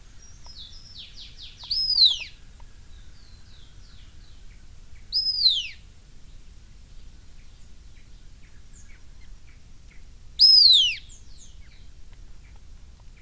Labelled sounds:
Stripe-backed Antbird (Myrmorchilus strigilatus)
- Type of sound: call
- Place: Boa Nova dry area, Bahia, Brazil
- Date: 2004-02-04 07:30
- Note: ID certainty 100%. (Archiv. tape 306 side B track 32 seq. A)